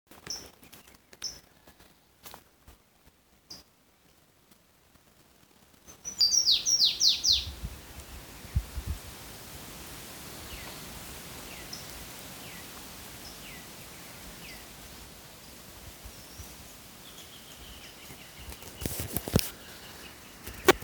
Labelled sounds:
Flavescent Warbler (Myiothlypis flaveola)
- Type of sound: call, song
- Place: Martins, Rio Grande do Norte, Brazil
- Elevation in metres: 700
- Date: 2017-01-02 07:17